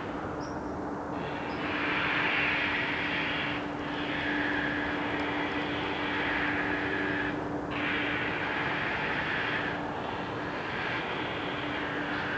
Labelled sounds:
Grey Heron (Ardea cinerea)